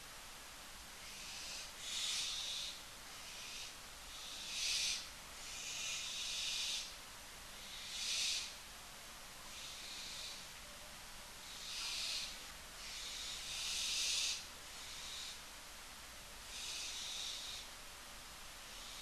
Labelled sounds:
Western Barn Owl (Tyto alba)
- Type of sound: begging call